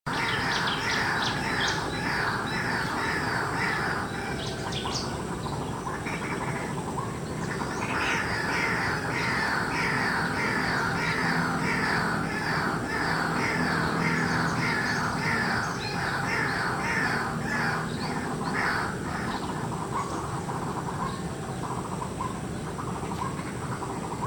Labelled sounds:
White-breasted Waterhen (Amaurornis phoenicurus)
- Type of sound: song
- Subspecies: leucomelana
- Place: Peliatan Bhuana Alit, Gianyar, Bali, Indonesia
- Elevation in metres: 170
- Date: 2012-09-26 08:30
- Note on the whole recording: in a small ricefiel near a garden area